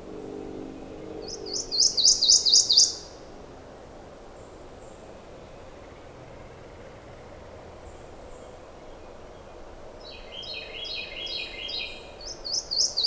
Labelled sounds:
Prothonotary Warbler (Protonotaria citrea)
- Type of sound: song